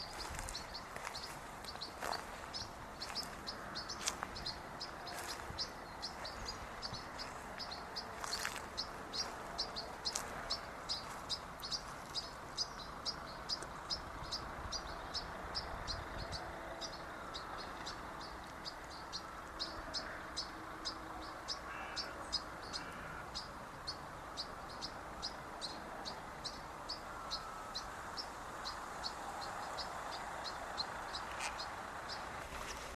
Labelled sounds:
European Pied Flycatcher (Ficedula hypoleuca)
- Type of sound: call